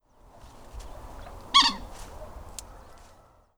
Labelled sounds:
Common Moorhen (Gallinula chloropus)
- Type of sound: call
- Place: Valle de Lecrín (near Padul), Granada, Andalusia, Spain
- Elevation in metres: 750
- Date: 2024-01-18 10:00